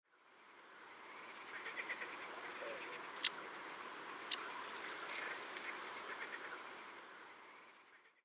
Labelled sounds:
Cetti's Warbler (Cettia cetti)
- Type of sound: call
- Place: Babolsar, Mazandaran Province, Iran
- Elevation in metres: -20
- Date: 2017-04-16 11:06